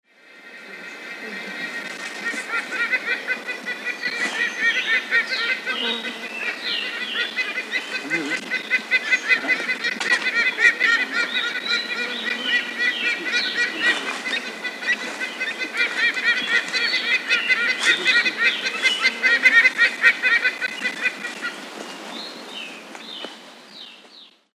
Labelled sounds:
Sanford's Sea Eagle (Haliaeetus sanfordi)
- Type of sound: call
- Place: Ranongga, Western Province, Solomon Islands
- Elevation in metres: 150
- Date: 2006-12-14 11:30
- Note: Tape ref. B 108-113